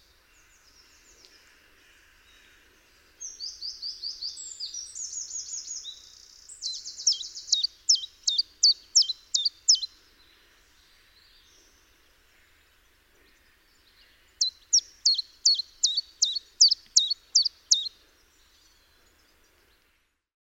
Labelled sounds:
Common Chiffchaff (Phylloscopus collybita)
- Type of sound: song